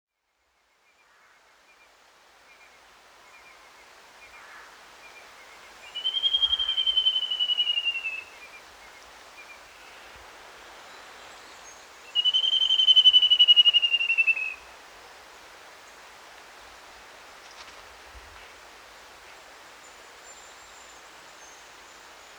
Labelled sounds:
Slaty-crowned Antpitta (Grallaricula nana)
- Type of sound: song
- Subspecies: nanitaea
- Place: Pico Humbolt trail, Parque Nacional Sierra Nevada, Merida, Venezuela
- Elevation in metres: 2700